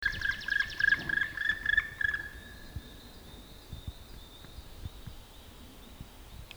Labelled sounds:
Black Woodpecker (Dryocopus martius)
- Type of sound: flight call
- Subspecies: martius
- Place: Hohenberg, Austria
- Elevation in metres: 650
- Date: 2012-04-21
- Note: Male coming to nesting hole in beech tree